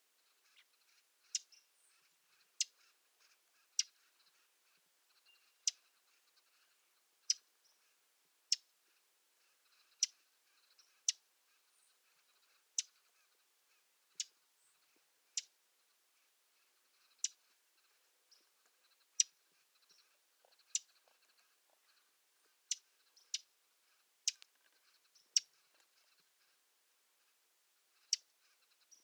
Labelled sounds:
Lincoln's Sparrow (Melospiza lincolnii)
- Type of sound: call